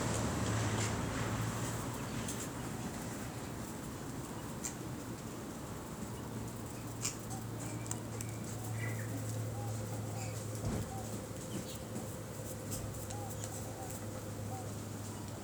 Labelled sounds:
Australian White Ibis (Threskiornis molucca)
- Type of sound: call